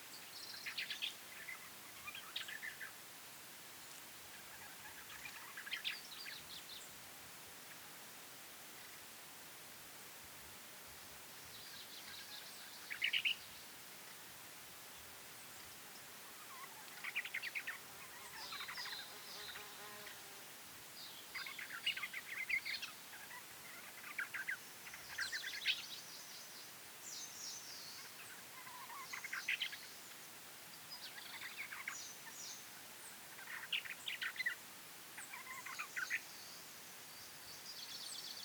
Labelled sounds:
Manchurian Bush Warbler (Horornis canturians)
- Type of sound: subsong